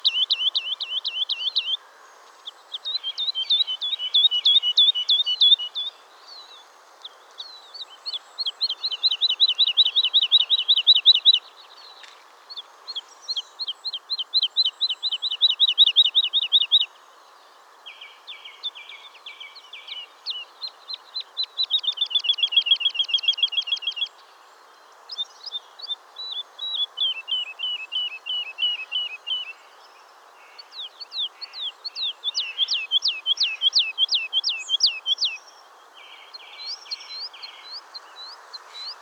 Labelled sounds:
Woodlark (Lullula arborea)
- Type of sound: song
- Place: Forêt Domaniale des Trois Pignons (near Arbonne-la-Forêt), Seine-et-Marne, Île-de-France, France
- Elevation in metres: 70
- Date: 2020-02-22 07:30